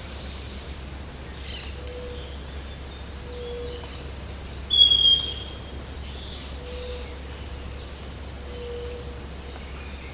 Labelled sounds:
Southern Nightingale-Wren (Microcerculus marginatus)
- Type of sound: song